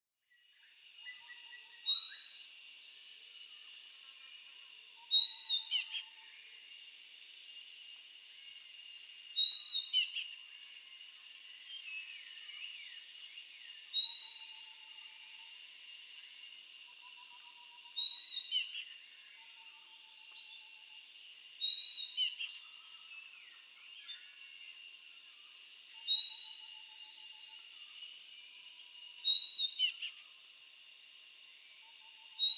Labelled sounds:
Malayan Black-capped Babbler (Pellorneum nigrocapitatum)
- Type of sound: song
- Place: Swamp loop. Taman Negara, Pahang, Malaysia
- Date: 2014-06-04 07:00